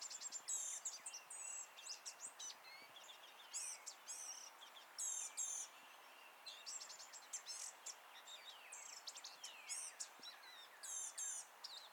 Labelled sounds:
Blue-grey Gnatcatcher (Polioptila caerulea)
- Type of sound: call, song
- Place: Upper St. Clair Township (near Upper Saint Clair), Allegheny County, Pennsylvania, United States
- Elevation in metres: 280
- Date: 2020-04-18 08:30